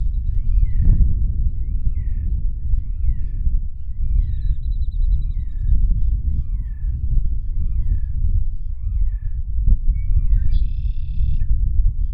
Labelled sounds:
Horned Grebe (Podiceps auritus)
- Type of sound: call
- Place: Niven Lake Park (near Yellowknife), Fort Smith Region, Northwest Territories, Canada
- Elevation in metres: 180
- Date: 2019-05-26 08:00